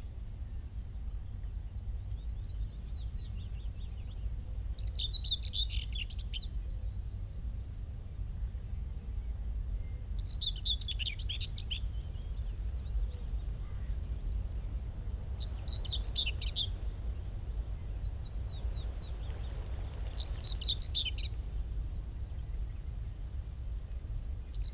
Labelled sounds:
Common Whitethroat (Curruca communis)